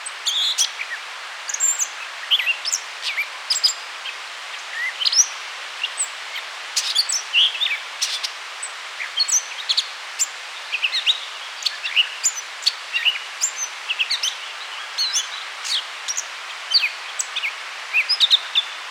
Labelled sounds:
Grey Catbird (Dumetella carolinensis)
- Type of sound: song